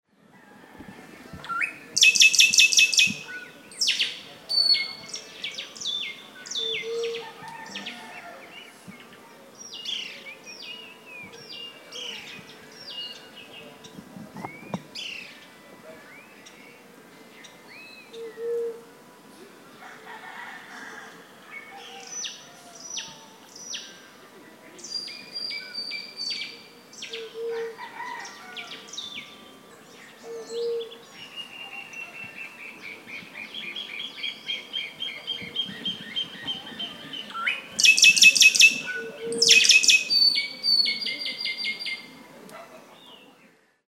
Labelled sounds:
Scrub Blackbird (Dives warczewiczi)
- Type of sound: song
- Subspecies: warczewiczi
- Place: Reserva Natural La Ceiba (Zapotillo - Loja) Malvas, Ecuador
- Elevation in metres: 260
- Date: 2015-02-21 11:00
- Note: Sampling Point 2